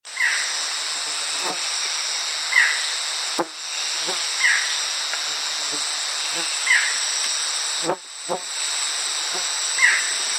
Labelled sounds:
Mouse-colored Antshrike (Thamnophilus murinus)
- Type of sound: call
- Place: Roura, sentier du Molokoï, French Guiana
- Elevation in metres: 110
- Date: 2017-07-27 16:00